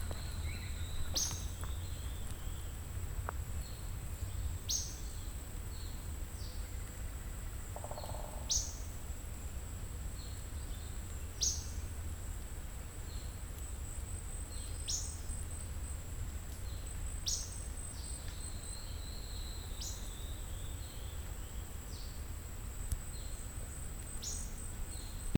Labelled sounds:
Acadian Flycatcher (Empidonax virescens)
- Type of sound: call